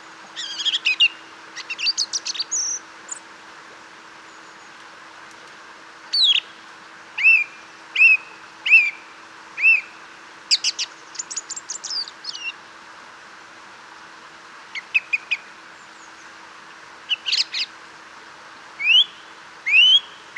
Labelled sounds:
Song Thrush (Turdus philomelos)
- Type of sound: song